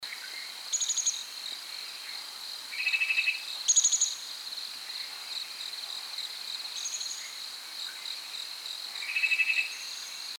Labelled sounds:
Bukidnon Woodcock (Scolopax bukidnonensis)
- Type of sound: nocturnal flight call, roding
- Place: New Bataan, Compostela Valley, Davao Region, Philippines
- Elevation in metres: 1100
- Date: 2020-02-13 04:45